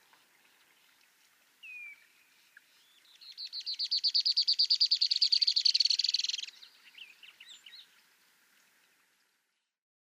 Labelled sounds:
Many-striped Canastero (Asthenes flammulata)
- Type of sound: song